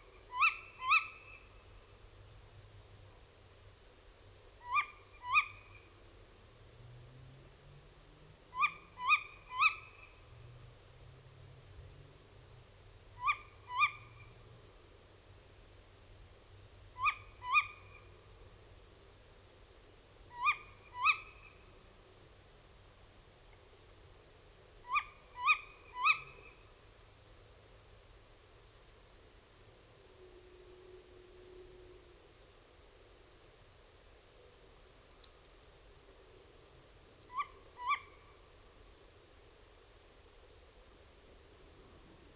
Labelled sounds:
Tawny Owl (Strix aluco)